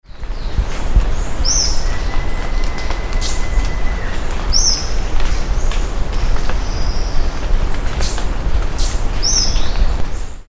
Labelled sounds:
White-fronted Tyrannulet (Phyllomyias zeledoni)
- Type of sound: call?
- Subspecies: leucogonys
- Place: Cumbre Garrafón, Cusco, Peru
- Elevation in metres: 800
- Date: 2008-06-01 08:40